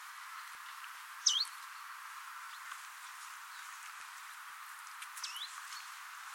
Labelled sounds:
Pallas's Leaf Warbler (Phylloscopus proregulus)
- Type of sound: call
- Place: Batumi, Adjara, Georgia
- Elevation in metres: 200
- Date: 2015-10-29 10:00